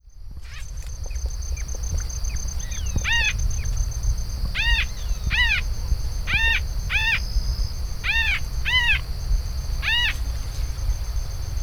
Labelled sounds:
Marsh Antwren (Formicivora acutirostris)
- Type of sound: alarm call, call
- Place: Biritiba-Mirim, São Paulo, Brazil
- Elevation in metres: 750
- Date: 2015-03-21 14:18
- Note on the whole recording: Wetland with vast Typha growth. Presumed female approached after brief playback, starting continuous calling / alarming. In the background an unknown, rolling call of presumed Rallidae can be heard couple of times